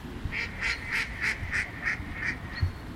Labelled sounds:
Mallard (Anas platyrhynchos)
- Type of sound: call
- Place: Le Grand Jard (near Châlons-en-Champagne), Marne, Grand Est, France
- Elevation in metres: 80
- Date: 2018-11-25 16:00